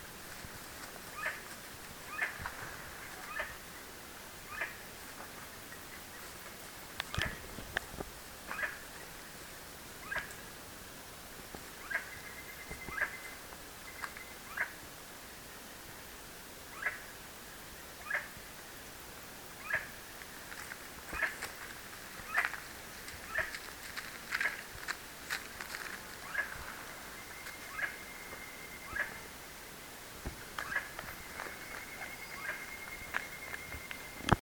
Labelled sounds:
Colombian Chachalaca (Ortalis columbiana)
- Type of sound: call